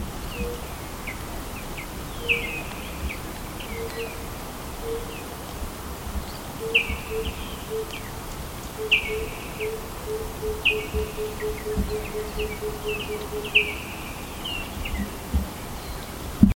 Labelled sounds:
Tambourine Dove (Turtur tympanistria)
- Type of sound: call
- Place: Grahamstown (near Alicedale), Western District, Eastern Cape, South Africa
- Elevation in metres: 340
- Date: 2015-06-14 09:30
- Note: Bird heard calling from trees near a small stream